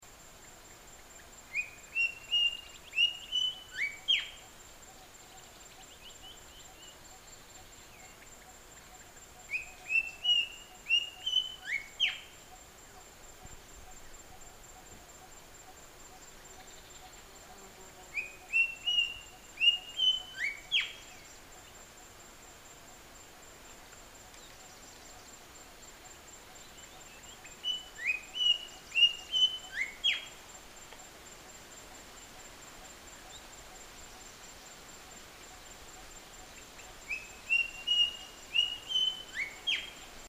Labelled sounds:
White-browed Fantail (Rhipidura aureola)
- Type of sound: song
- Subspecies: burmanica
- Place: Sorng Rokavorn Community Forest, Oddar Meanchey Province, Cambodia
- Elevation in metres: 60
- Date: 2010-11-23 10:05
- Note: This is the second part of a longer recording...XC88724 is the first part